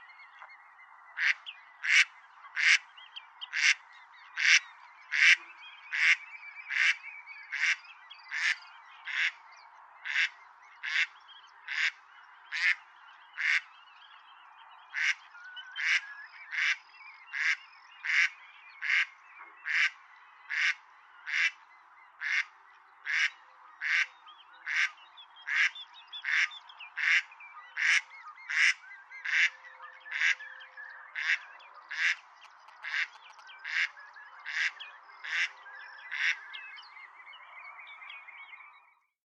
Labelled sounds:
Mallard (Anas platyrhynchos)
- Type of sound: call